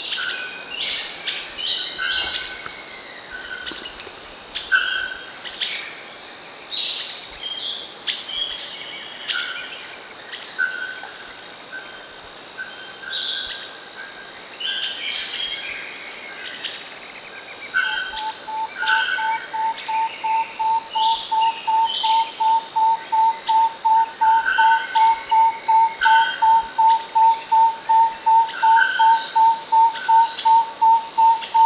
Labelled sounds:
Spotted Bamboowren (Psilorhamphus guttatus)
- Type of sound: song